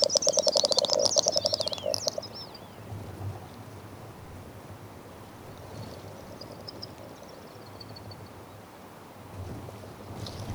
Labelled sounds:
Great Snipe (Gallinago media)
- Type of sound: song